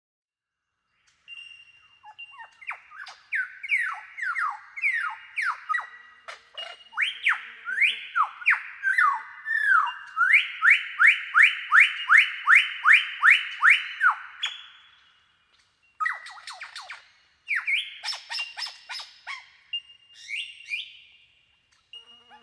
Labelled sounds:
Superb Lyrebird (Menura novaehollandiae)
- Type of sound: imitation, song
- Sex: male
- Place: Watagan National Park (near Laguna), New South Wales, Australia
- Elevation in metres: 380
- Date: 2013-07-10 09:00
- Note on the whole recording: Male in full song on display mound in breeding season